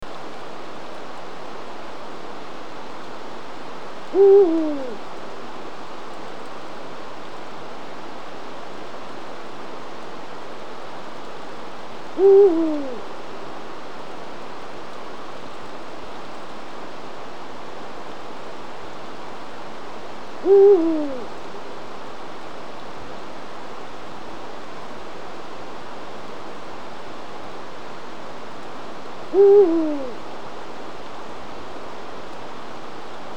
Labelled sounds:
Eurasian Eagle-Owl (Bubo bubo)
- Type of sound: song
- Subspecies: bubo
- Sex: male
- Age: adult
- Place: Cavigliano, Locarno, Ticino, Switzerland
- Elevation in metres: 400
- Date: 2019-09-29 20:30
- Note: Recorded in the gorge of Isorno River (passiv acoustic monitoring with Song Meter SM4, Wildlife Acoustic Inc.)